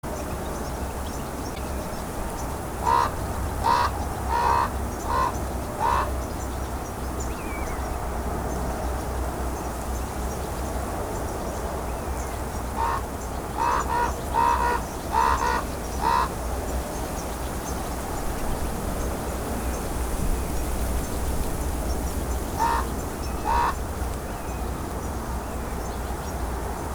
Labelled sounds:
Northern Raven (Corvus corax)
- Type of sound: flight call
- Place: Ryksha, Russian Federation
- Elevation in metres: 120
- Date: 2014-08-31 08:30